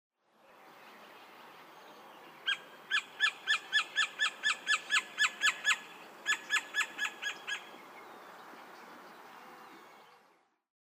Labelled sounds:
Gila Woodpecker (Melanerpes uropygialis)
- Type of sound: call
- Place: Cattle Call Park, Brawley, Imperial County, California, United States
- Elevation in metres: -50
- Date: 2013-03-14 10:22